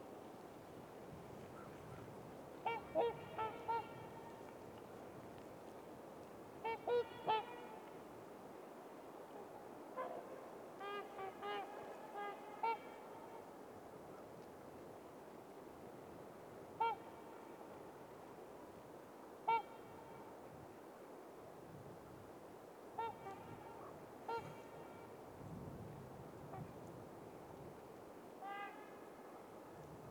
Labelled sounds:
Trumpeter Swan (Cygnus buccinator)
- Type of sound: flight call